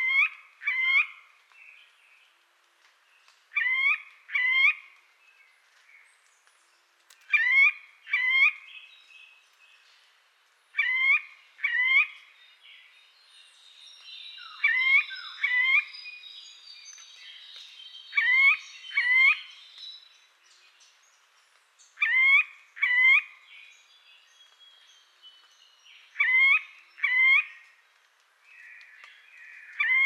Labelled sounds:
Ruddy Foliage-gleaner (Clibanornis rubiginosus)
- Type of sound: call